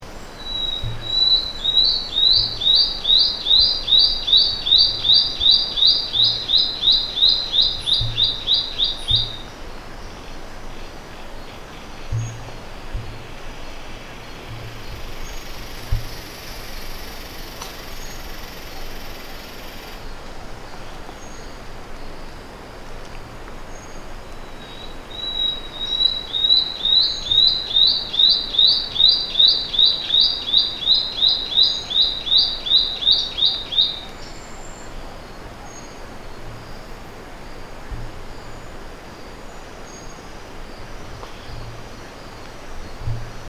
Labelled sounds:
Plain-throated Antwren (Isleria hauxwelli)
- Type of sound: song
- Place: Cristalino Jungle Lodge, MT, Brazil
- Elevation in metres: 260
- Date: 2018-08-10 08:30
- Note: Near Francisco Trail